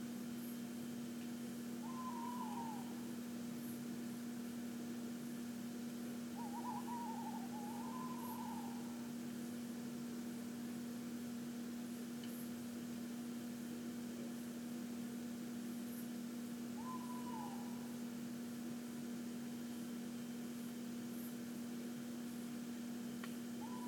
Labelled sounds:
Tawny Owl (Strix aluco)
- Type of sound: call, song
- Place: Jauche, Brabant Wallon, Wallonie, Belgium
- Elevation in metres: 100
- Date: 2021-08-12 02:45